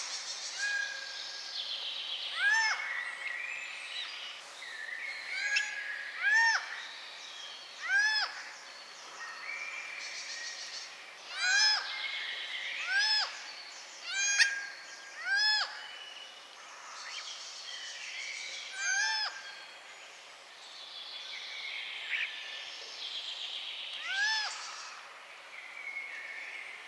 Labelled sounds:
Eurasian Jay (Garrulus glandarius)
- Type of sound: different interaction calls
- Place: Chassey, Côte-d'Or, Bourgogne-Franche-Comté, France
- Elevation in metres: 340
- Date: 2023-03-22 09:00
- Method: in the hand